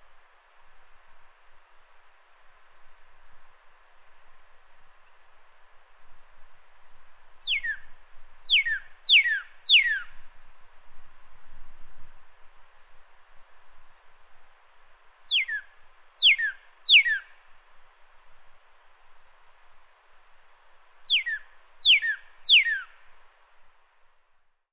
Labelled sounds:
Northern Cardinal (Cardinalis cardinalis)
- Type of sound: song